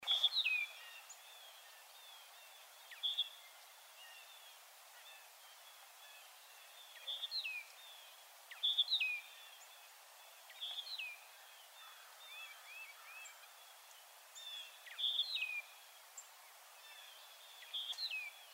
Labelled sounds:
Tufted Titmouse (Baeolophus bicolor)
- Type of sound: call
- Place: Draper Twin Lake Park, Oakland County, Michigan, United States
- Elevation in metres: 280
- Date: 2016-03-23 09:00